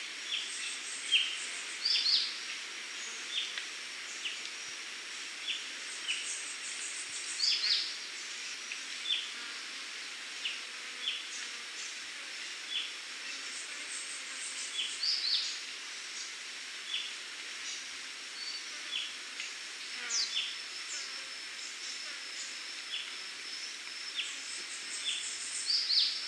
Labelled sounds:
Guianan Tyrannulet (Zimmerius acer)
- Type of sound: call